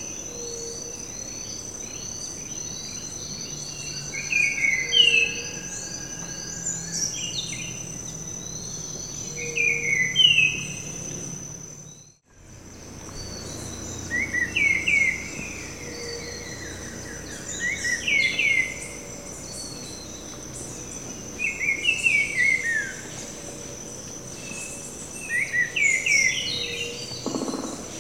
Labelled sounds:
Slate-colored Grosbeak (Saltator grossus)
- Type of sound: song